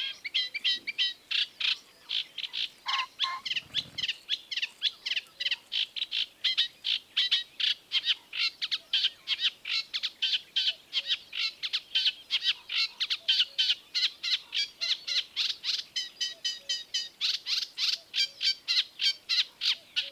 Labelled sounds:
Eurasian Reed Warbler (Acrocephalus scirpaceus)
- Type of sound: song